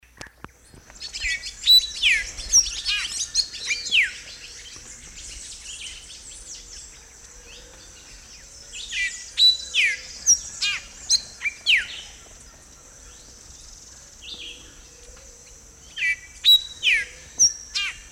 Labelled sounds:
Olivaceous Saltator (Saltator olivascens)
- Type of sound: song
- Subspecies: olivascens
- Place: Boa Vista. Ilha São José, Brazil
- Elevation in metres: 70
- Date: 2001-07-11 07:50
- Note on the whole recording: natural song of single bird in tree 25m from mic